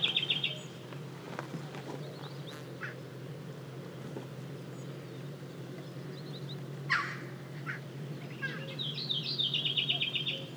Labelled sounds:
Lesser Whitethroat (Curruca curruca)
- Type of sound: song